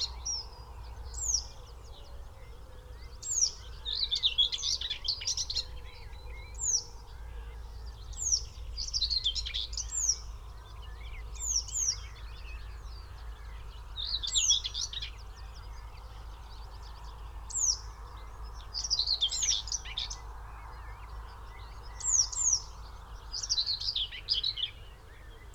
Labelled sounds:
Western Yellow Wagtail (Motacilla flava)